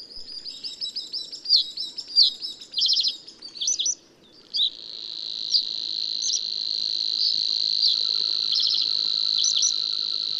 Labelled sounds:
Savi's Warbler (Locustella luscinioides)
- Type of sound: song